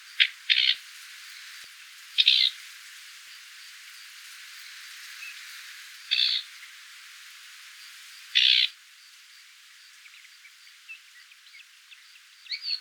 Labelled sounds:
Eurasian Reed Warbler (Acrocephalus scirpaceus)
- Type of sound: call, song
- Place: Braccagni, Grosseto, Italy
- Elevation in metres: 10
- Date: 2011-06-29 18:30